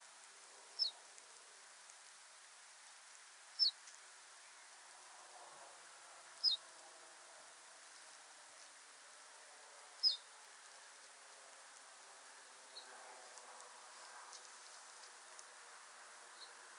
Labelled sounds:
Ortolan Bunting (Emberiza hortulana)
- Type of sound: flight call
- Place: Hochfläche östlich Hochdorf an der Enz bei Ludwigsburg, Baden-Württemberg, Germany
- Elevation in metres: 340
- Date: 2016-08-31 09:30